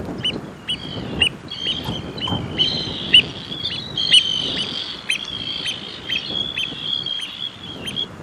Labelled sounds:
Common Tern (Sterna hirundo)
- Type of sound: flight call, song
- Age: adult
- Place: Mostardas, Rio Grande do Sul, Brazil
- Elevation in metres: 10
- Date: 2021-11-10 9:38